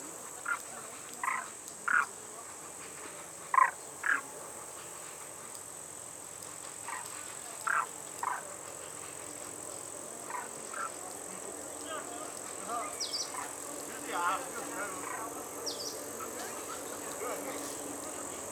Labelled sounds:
Demoiselle Crane (Grus virgo)
- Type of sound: flight call
- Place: Tsagaan Burgaasanii Hüryee, Zereg, Khovd, Mongolia
- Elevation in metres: 1100
- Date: 2022-09-02 17:30